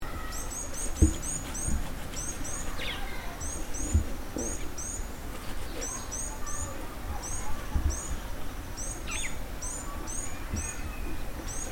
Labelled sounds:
Red-cheeked Cordon-bleu (Uraeginthus bengalus)
- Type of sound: song
- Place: Mbam et Djerem National Park, starting point in the bank of the river, Cameroon
- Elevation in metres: 750
- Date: 2019-03-07 11:00
- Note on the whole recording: One male seen and heard on the riparian vegetation in the bank of the Sanaga river. Recording distance was 10 meters